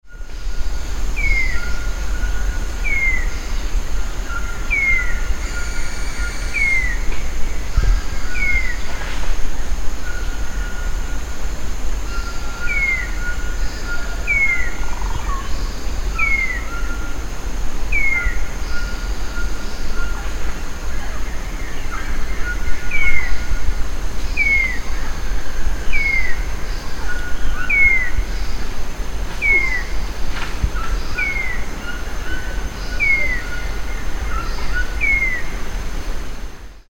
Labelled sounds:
Slaty-capped Shrike-Vireo (Vireolanius leucotis)
- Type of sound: Song?
- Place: Tipishca Lodge, Madre de Dios, Peru
- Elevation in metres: 150
- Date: 2009-08-01 16:05